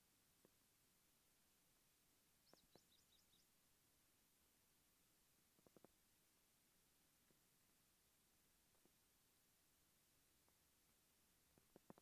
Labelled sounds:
White-winged Brushfinch (Atlapetes leucopterus)
- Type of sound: song